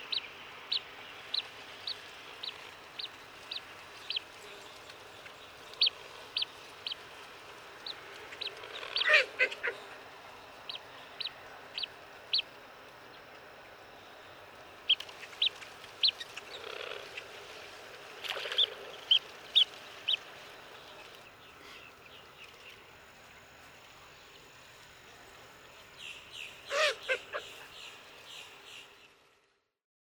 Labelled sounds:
Blue-winged Teal (Spatula discors)